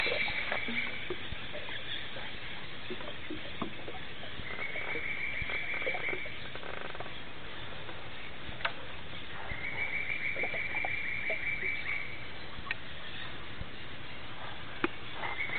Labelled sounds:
Black-banded Woodcreeper (Dendrocolaptes picumnus)
- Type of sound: song
- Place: Lagos de Yahuarcaca, Leticia, Amazonas, Colombia
- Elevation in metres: 100
- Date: 2015-08-12 16:30
- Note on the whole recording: One individual was heard on flooded forest (varzea) on lake Yahuarcaca near to Leticia. Recording distance was aprox 10 meters